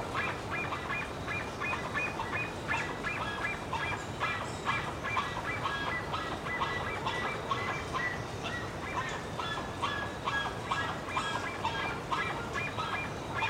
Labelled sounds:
Cauca Guan (Penelope perspicax)
- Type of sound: alarm call